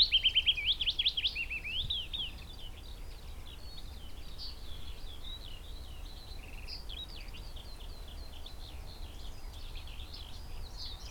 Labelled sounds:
Willow Warbler (Phylloscopus trochilus)
- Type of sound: song